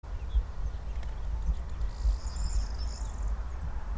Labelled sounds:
Corn Bunting (Emberiza calandra)
- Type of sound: song
- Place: vereda de los plateros, los palacios, sevilla, andalucía, Spain
- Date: 2014-05-06